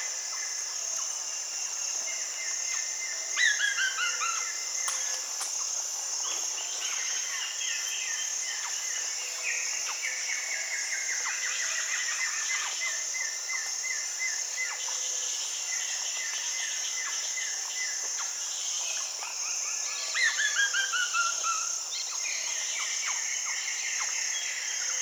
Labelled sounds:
Rufous Twistwing (Cnipodectes superrufus)
- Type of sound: song